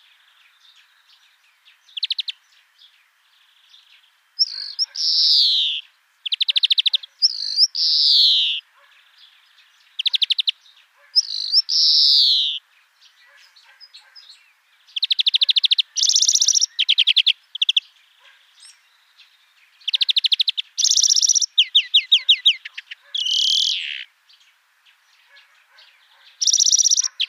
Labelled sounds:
European Greenfinch (Chloris chloris)
- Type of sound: song